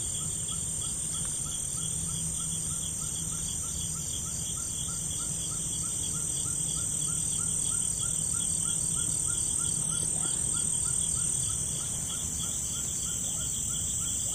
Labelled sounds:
Ferruginous Pygmy Owl (Glaucidium brasilianum)
- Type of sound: song